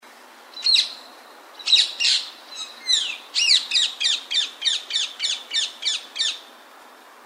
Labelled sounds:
Rose-ringed Parakeet (Psittacula krameri)
- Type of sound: call, song
- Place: Begraafplaats, Leiden, Holland, Netherlands
- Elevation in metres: 0
- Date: 2014-12-29 11:30